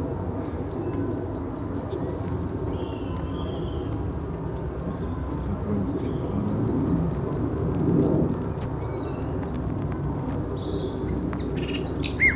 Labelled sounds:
Common Nightingale (Luscinia megarhynchos)
- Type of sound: song